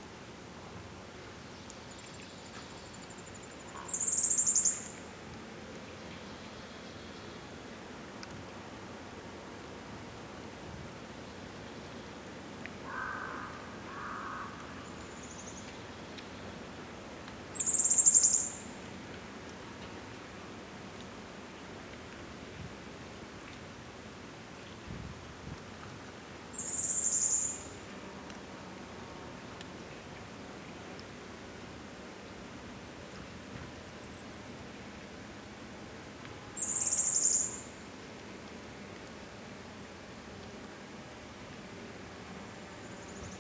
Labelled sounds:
Rusty-flanked Treecreeper (Certhia nipalensis)
- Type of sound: song